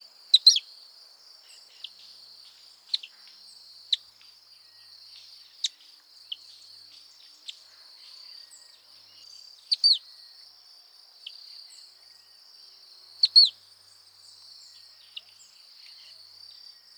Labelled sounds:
Rufous-sided Crake (Laterallus melanophaius)
- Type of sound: call
- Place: Joinville, Santa Catarina, Brazil
- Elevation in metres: 50
- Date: 2017-11-23 06:37